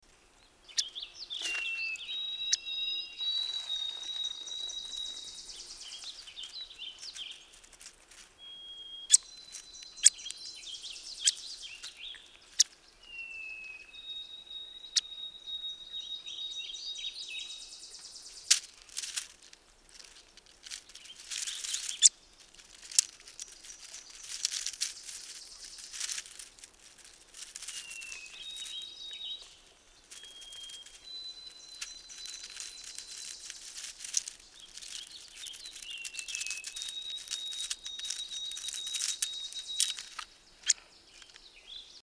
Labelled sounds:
Connecticut Warbler (Oporornis agilis)
- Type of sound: call
- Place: Pink Mountain Road, British Columbia, Canada
- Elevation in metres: 1000
- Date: 2014-06-01 07:30
- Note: calls in response to playback from the same bird as in XC181814. While calling the bird was moving on or near the ground